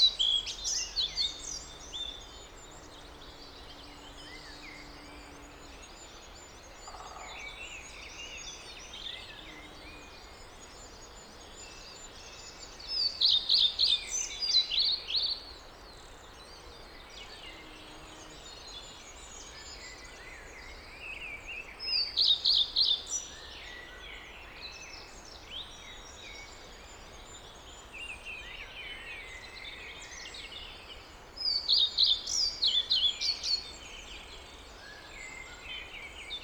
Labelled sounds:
European Pied Flycatcher (Ficedula hypoleuca)
- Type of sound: song